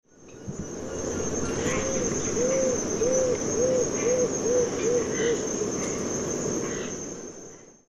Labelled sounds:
Lilac-crowned Fruit Dove (Ptilinopus rarotongensis)
- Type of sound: call, song
- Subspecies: rarotongensis
- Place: Avatiu Valley, Avarua, Rarotonga, Cook Islands, New Zealand
- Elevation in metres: 200
- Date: 2012-08-01 15:39
- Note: Bird singing in dense hibiscus scrub and secondary forest on a hillside. Recording equipment: Telinga Pro 7 Stereo Dat Mic, Sound devices 702